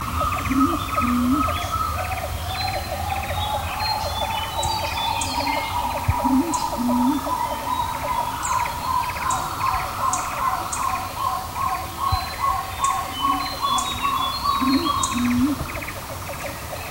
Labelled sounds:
Dark-backed Imperial Pigeon (Ducula lacernulata)
- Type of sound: song
- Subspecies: williami
- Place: Licin, Banyuwangi, Jawa Timur, Indonesia
- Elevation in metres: 900
- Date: 1990-06-25 06:45